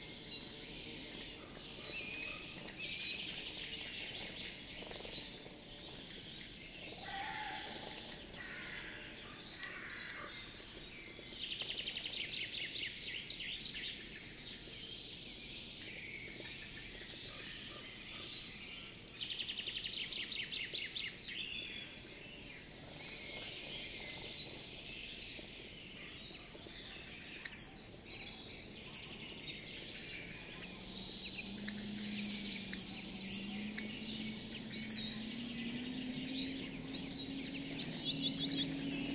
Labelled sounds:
Hawfinch (Coccothraustes coccothraustes)
- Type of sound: call, song
- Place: Trögden, Uppsala län, Sweden
- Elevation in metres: 10
- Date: 2019-04-19 08:07
- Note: SNR 38dB(ISO/ITU) The call best heard 00:12, 00:28 I haven't heard that often